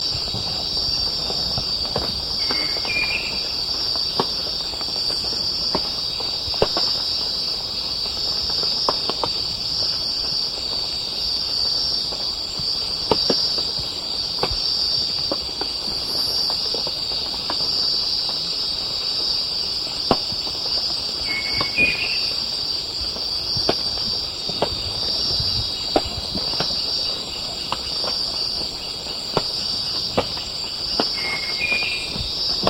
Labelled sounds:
Hook-billed Kingfisher (Melidora macrorrhina)
- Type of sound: song
- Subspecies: jobiensis
- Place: Waropen Atas, Papua, Indonesia
- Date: 2007-05-11 05:19